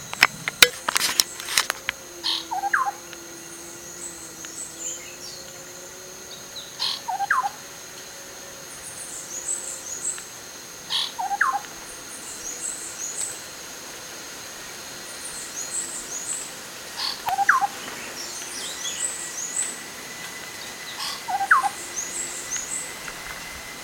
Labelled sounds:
Black-bellied Wren (Pheugopedius fasciatoventris)
- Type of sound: song
- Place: Vegachí, Antioquia, Colombia
- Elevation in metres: 900
- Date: 2016-03-09 06:30
- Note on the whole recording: A single male was heard and observed at undergrown into forest interior in a large fragment of foothill forest. Male did some fast movements of his wings and move his bill up and down while sings. It probably could corresponds to a song related with reproductive courtship. Recording distance was 4 meters